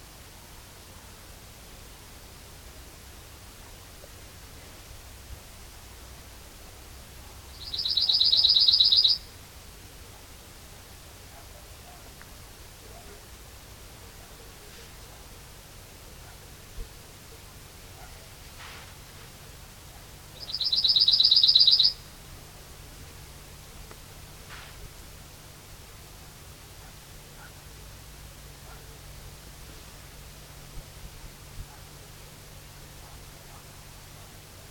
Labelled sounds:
Cirl Bunting (Emberiza cirlus)
- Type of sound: song